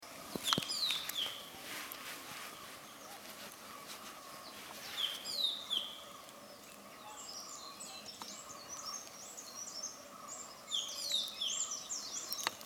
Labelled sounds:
Square-tailed Bulbul (Hypsipetes ganeesa)
- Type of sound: call
- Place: Mhadei Wildlife Sanctuary (near Surla), North Goa, Goa, India
- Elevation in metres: 750
- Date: 2017-02-12 12:30